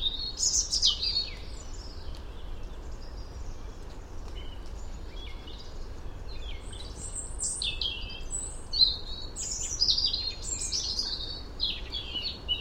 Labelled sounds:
European Robin (Erithacus rubecula)
- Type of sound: song